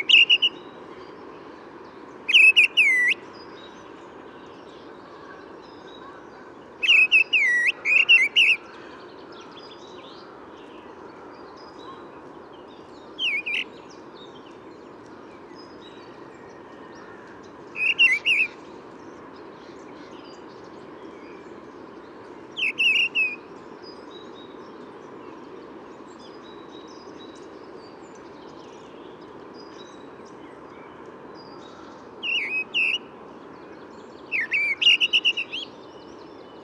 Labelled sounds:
Mistle Thrush (Turdus viscivorus)
- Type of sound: song